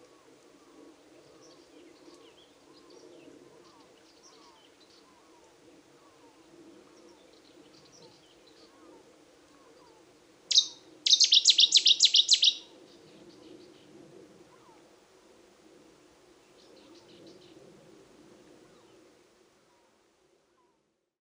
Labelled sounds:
Cetti's Warbler (Cettia cetti)
- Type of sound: song